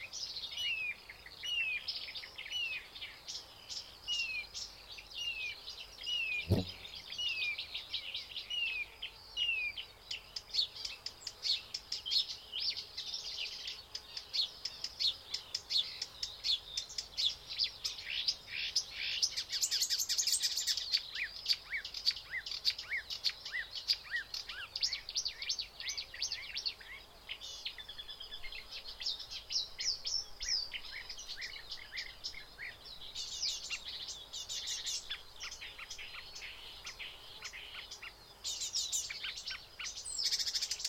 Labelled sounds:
Marsh Warbler (Acrocephalus palustris)
- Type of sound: song